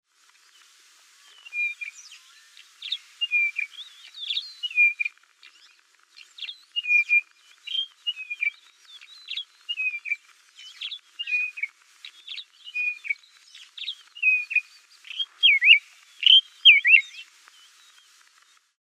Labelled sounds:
Anteater Chat (Myrmecocichla aethiops)
- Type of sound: song
- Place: Ngorongoro Conservation Area (crater floor), Arusha, Tanzania
- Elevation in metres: 1700
- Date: 2011-11-13 13:05
- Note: Habitat: open grassland